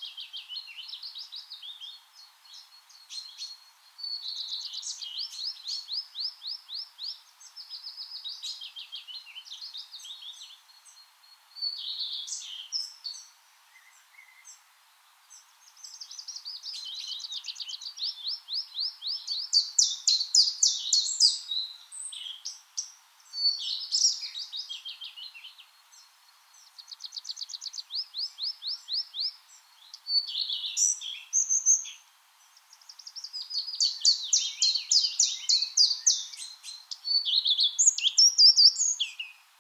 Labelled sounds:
Common Redstart (Phoenicurus phoenicurus)